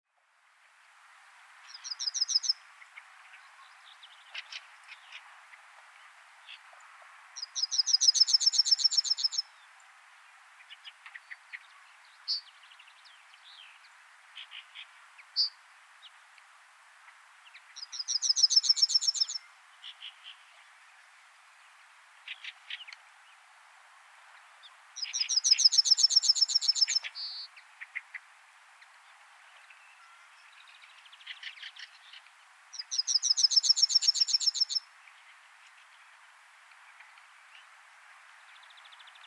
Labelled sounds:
Yellowhammer (Emberiza citrinella)
- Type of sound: song
- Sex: male
- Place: Gmina Lipowiec Kościelny (near Łomia), Mława County, Masovian Voivodeship, Poland
- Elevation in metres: 140
- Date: 2014-04-06 11:30
- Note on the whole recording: Farmland